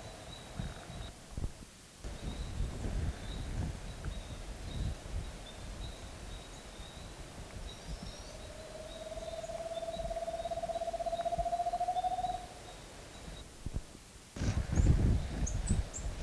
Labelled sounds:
Undulated Antpitta (Grallaria squamigera)
- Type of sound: song